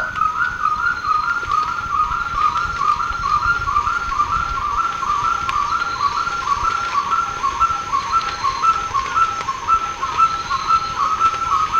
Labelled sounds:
Rufous-fronted Wood Quail (Odontophorus erythrops)
- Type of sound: song